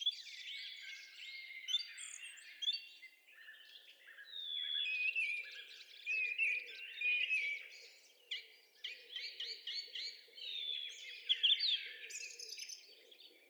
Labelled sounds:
Song Thrush (Turdus philomelos)
- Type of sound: song